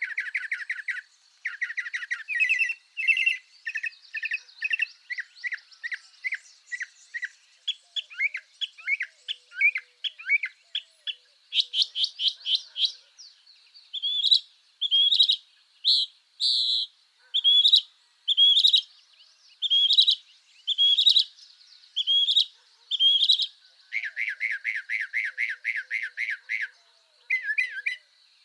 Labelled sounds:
Northern Mockingbird (Mimus polyglottos)